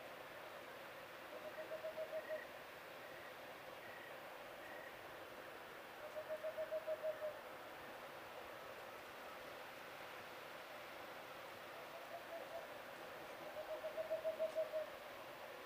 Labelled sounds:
Whiskered Screech Owl (Megascops trichopsis)
- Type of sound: song